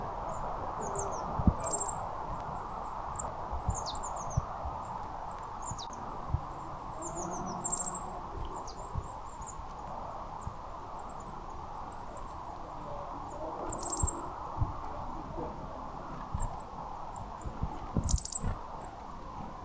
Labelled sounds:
Coal Tit (Periparus ater)
- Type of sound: call
- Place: Uppsala, Uppsala län, Sweden
- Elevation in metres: 30
- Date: 2021-02-14 10:30